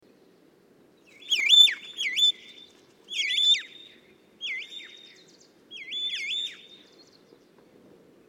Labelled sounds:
Tristram's Starling (Onychognathus tristramii)
- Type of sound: call, calls in flight and perched
- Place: Wadi Darbat, Oman
- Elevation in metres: 0
- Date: 2010-01-31 11:30